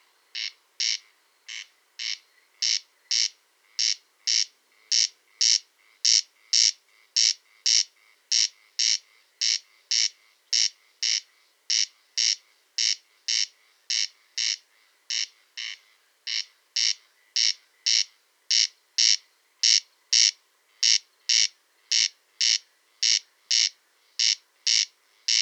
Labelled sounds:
Corn Crake (Crex crex)
- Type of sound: song
- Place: Tiercé, Maine-et-Loire, Pays de la Loire, France
- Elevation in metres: 20
- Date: 2019-05-25 02:00